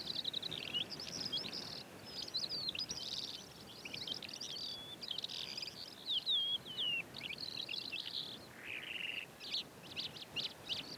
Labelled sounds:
Calandra Lark (Melanocorypha calandra)